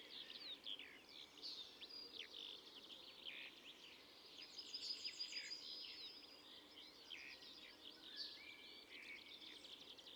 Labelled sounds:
Ortolan Bunting (Emberiza hortulana)
- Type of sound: song